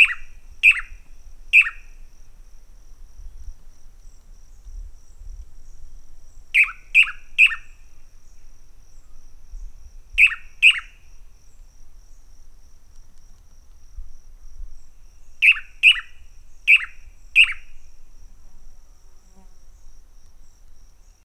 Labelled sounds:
Blue Manakin (Chiroxiphia caudata)
- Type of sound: song